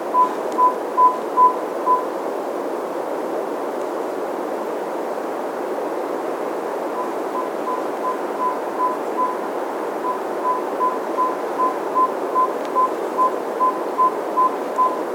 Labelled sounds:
Northern Saw-whet Owl (Aegolius acadicus)
- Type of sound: song